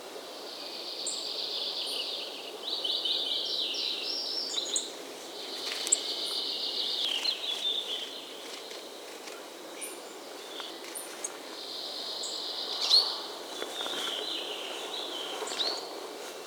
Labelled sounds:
Yellow-browed Bunting (Emberiza chrysophrys)
- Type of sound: call, flight call
- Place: Slyudyansky District, Irkutskaya oblast, Russian Federation
- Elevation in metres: 500
- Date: 2019-06-27 05:00